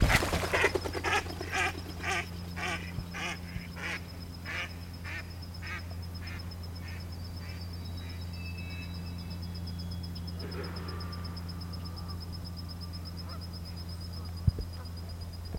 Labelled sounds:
Mallard (Anas platyrhynchos)
- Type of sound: call
- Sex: female
- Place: Ernest Oros Nature Preserve, Avenel, New Jersey, United States
- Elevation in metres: 0
- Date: 2020-10-21 07:30
- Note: Freshwater Swamp